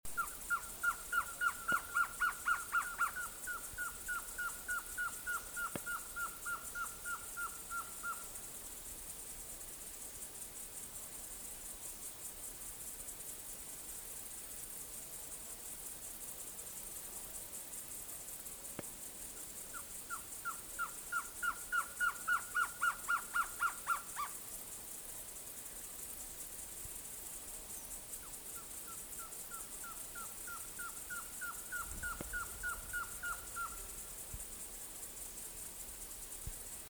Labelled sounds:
Surucua Trogon (Trogon surrucura)
- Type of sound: song
- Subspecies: surrucura
- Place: Atibaia, SP, Brazil
- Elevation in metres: 800
- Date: 2014-02-04 11:00